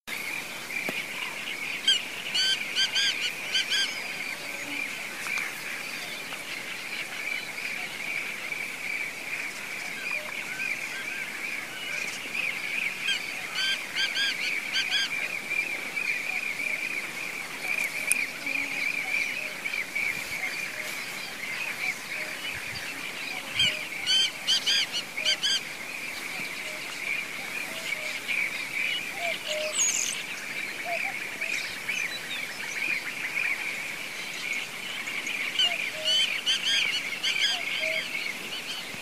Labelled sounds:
Black Francolin (Francolinus francolinus)
- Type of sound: call
- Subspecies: francolinus
- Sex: male
- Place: Çuxanlı, Səlyan, Azerbaijan
- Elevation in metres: -30
- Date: 2017-05-07 05:30